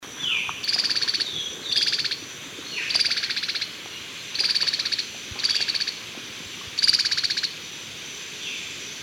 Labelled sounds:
Spot-winged Antbird (Myrmelastes leucostigma)
- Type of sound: call
- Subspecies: subplumbeus
- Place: Orellana: Añangu, s-bank Río Napo, Ecuador
- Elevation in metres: 220
- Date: 1992-09-10 09:40